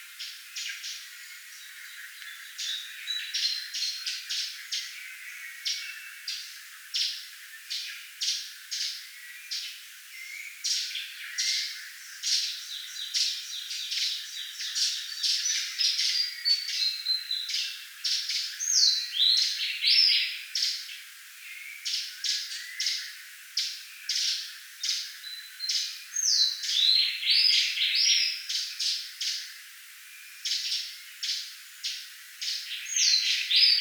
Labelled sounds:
Evergreen Forest Warbler (Bradypterus lopezi)
- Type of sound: call
- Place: Suni camp, Chita Forest, southern Udzungwa Scarp, Tanzania
- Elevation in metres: 1502
- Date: 2019-07-15 07:12